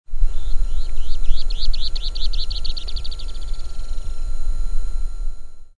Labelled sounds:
Junin Canastero (Asthenes virgata)
- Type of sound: song
- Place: Abra Malaga, Cusco, Peru
- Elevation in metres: 4250
- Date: 2010-07-29 07:00